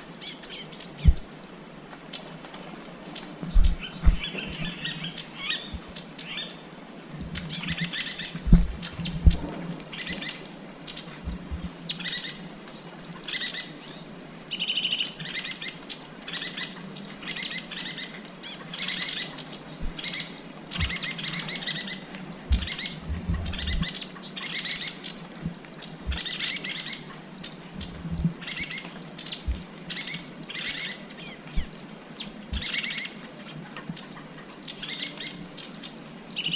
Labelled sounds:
Green-chinned Euphonia (Euphonia chalybea)
- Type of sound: song